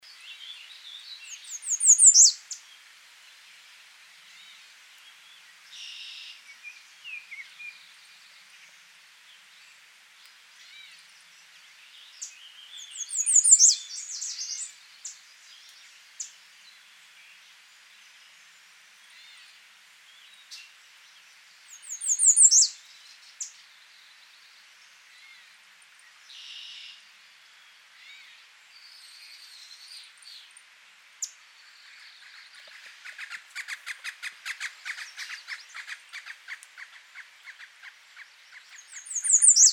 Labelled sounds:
American Redstart (Setophaga ruticilla)
- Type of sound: call, song
- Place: S of Old Mine Rd X Millbrook Rd, Delaware Water Gap area, Warren Co., NJ, United States
- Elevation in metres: 130
- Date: 2012-05-18 11:25
- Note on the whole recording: Natural song and 'chip' call (also high ticks?) from a first year male about 4m up in understory of sugar maples at edge of power line cut by creek